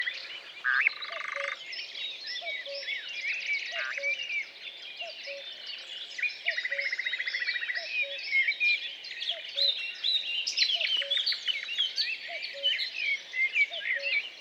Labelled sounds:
European Nightjar (Caprimulgus europaeus)
- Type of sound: flight call
- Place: Forêt Domaniale des Trois Pignons (near Arbonne-la-Forêt), Seine-et-Marne, Île-de-France, France
- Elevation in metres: 70
- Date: 2020-05-12 06:00